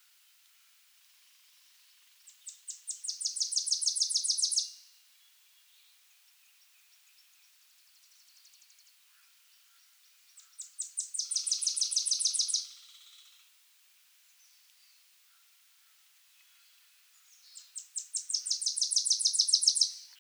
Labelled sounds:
Tennessee Warbler (Leiothlypis peregrina)
- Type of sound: song